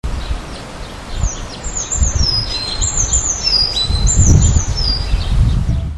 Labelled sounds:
Sayaca Tanager (Thraupis sayaca)
- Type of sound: song
- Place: Rio Grande, Rio Grande do Sul, Brazil
- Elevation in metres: 6
- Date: 2010-10-24 16:00